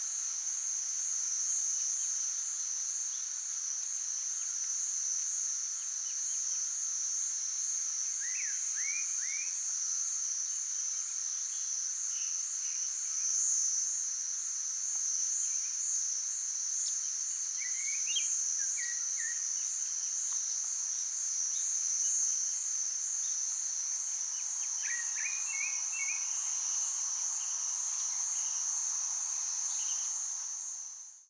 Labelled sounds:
Black-breasted Thrush (Turdus dissimilis)
- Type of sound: song